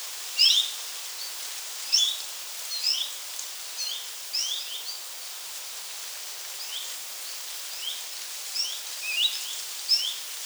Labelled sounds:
Common Chiffchaff (Phylloscopus collybita)